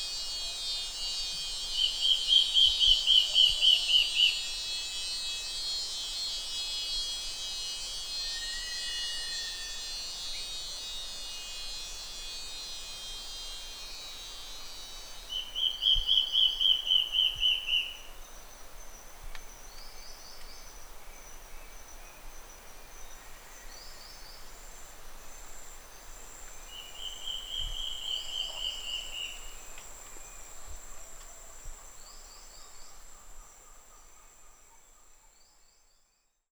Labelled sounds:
Black-faced Antbird (Myrmoborus myotherinus)
- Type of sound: song